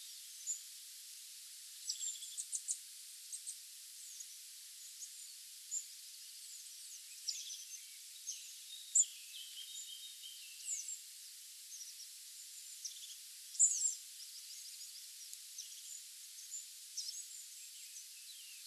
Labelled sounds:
Eurasian Wren (Troglodytes troglodytes)
- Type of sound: begging call